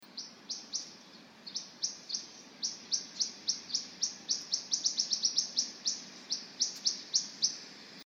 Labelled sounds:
Chinese Leaf Warbler (Phylloscopus yunnanensis)
- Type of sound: call, song
- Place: Peking University Health Science Center, Beijing, China
- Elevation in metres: 50
- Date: 2022-05-08 17:30